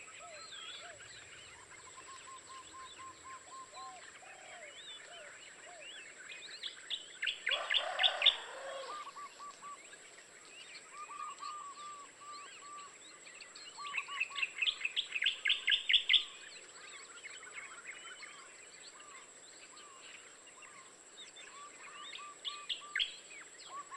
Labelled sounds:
Striated Grassbird (Megalurus palustris)
- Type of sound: song